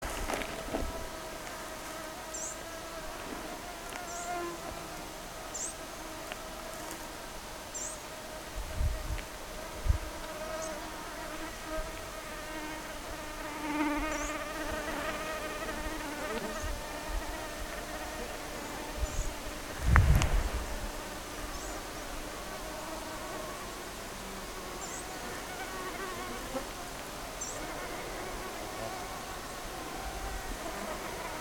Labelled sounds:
Yellow-browed Warbler (Phylloscopus inornatus)
- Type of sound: call
- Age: juvenile
- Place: Khonuu, Momskiy Natsional'nyy Ulus, Respublika Sakha (Yakutiya), Russian Federation
- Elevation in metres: 190
- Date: 2021-07-20 09:00